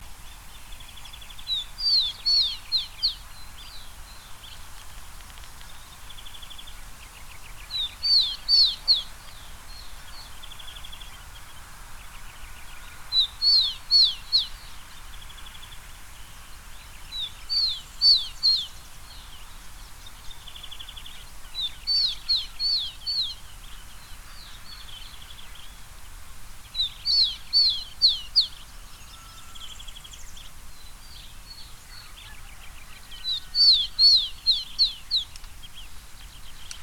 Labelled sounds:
Rufous-collared Sparrow (Zonotrichia capensis)
- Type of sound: song
- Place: Arraial do Cabo, Rio de Janeiro 0 -, Brazil
- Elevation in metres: 100
- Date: 2004-07-27 07:15